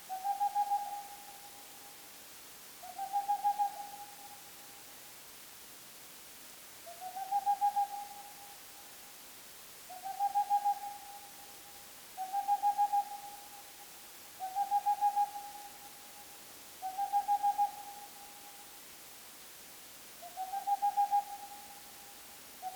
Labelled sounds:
Boreal Owl (Aegolius funereus)